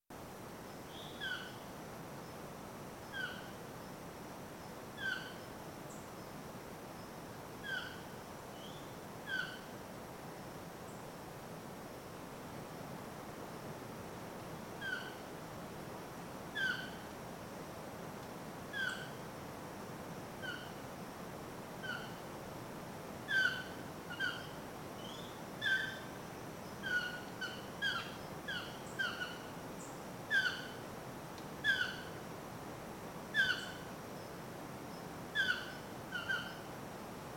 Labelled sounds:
Yellow-throated Toucan (Ramphastos ambiguus)
- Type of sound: song
- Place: Alto río Yurayaco, La Esmeralda, San José de la Fragua, Caquetá, Colombia
- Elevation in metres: 1000
- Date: 2000-09-01